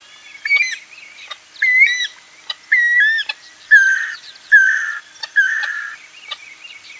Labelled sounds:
Guira Cuckoo (Guira guira)
- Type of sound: song
- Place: Doutor Pedrinho, Santa Catarina, Brazil
- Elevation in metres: 550
- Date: 2014-01-23 08:36